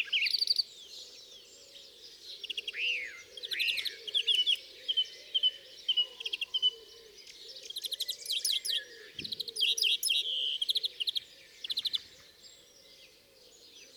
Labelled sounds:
European Greenfinch (Chloris chloris)